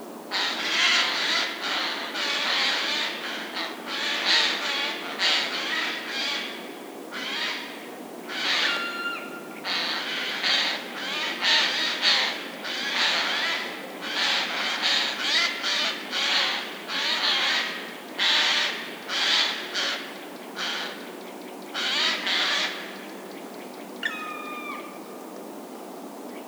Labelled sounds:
Eurasian Jay (Garrulus glandarius)
- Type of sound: alarm call